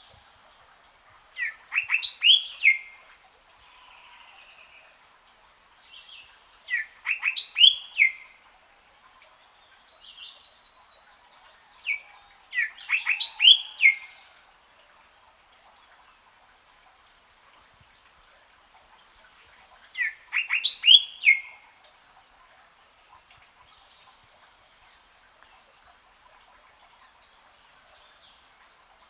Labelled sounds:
Olivaceous Saltator (Saltator olivascens)
- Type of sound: song